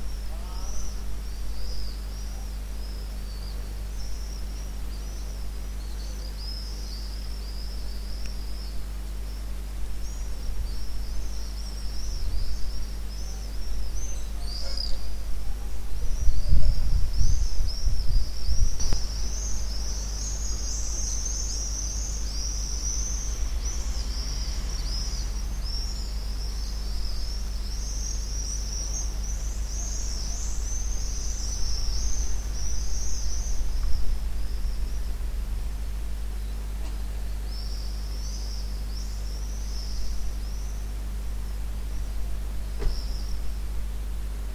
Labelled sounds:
Common Swift (Apus apus)
- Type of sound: flight call